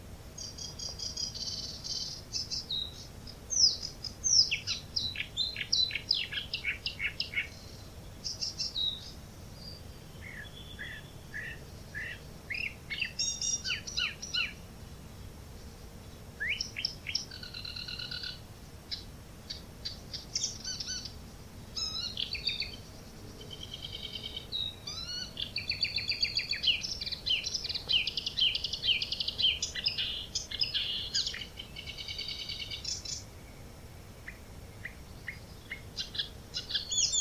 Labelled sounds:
Marsh Warbler (Acrocephalus palustris)
- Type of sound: song